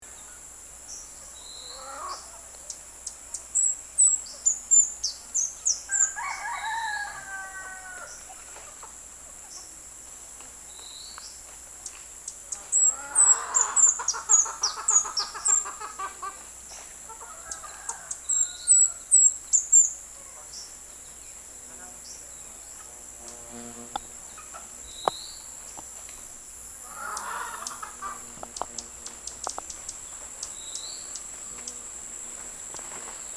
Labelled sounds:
Red-keeled Flowerpecker (Dicaeum australe)
- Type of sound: call, song
- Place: Mindanao; Zamboanga, below Cabo Negro, Philippines
- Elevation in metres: 600
- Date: 2009-12-11
- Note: Previously published on AVoCet as AV8082. Certainty: 100%. ID determined by: seen well. GPS: estimate